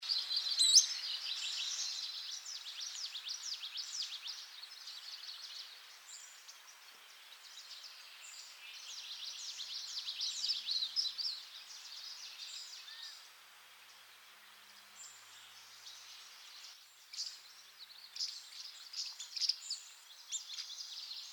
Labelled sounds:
Pacific-slope Flycatcher (Empidonax difficilis)
- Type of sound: call
- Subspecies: difficilis
- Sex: male
- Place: Old Mission Dam, San Diego River, San Diego County, United States
- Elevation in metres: 90
- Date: 1997-03-30
- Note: highly likely to be local breeders; one male position note at start, interaction calls between two birds at the end